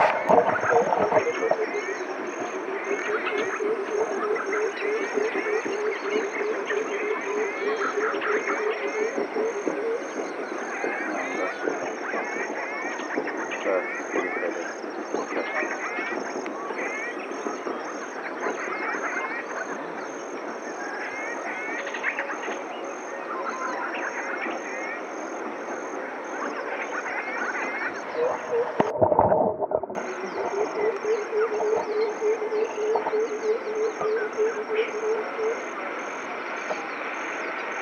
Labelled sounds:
Blue-headed Coucal (Centropus monachus)
- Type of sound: call, song
- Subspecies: occidentalis
- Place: Oke-Eri/Ogbogbo, Ijebu ode, Ogun State, Nigeria
- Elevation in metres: 120
- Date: 2018-01-30 07:30
- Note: two birds present, song probably given in duet. File composed out of two separate recordings made at the same occasion